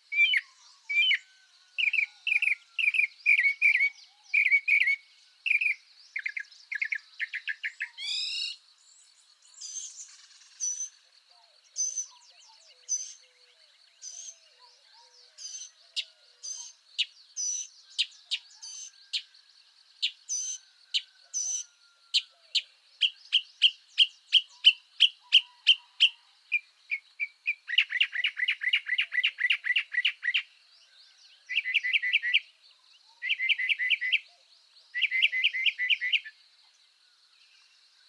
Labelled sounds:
Northern Mockingbird (Mimus polyglottos)